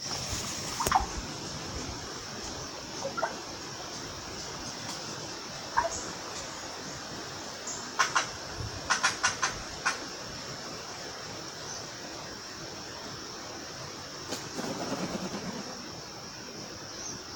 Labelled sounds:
Chestnut-headed Oropendola (Psarocolius wagleri)
- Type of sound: call, song, wing whirrs
- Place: El Valle de Antón, Coclé Province, Panama
- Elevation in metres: 600
- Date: 2022-01-04 09:00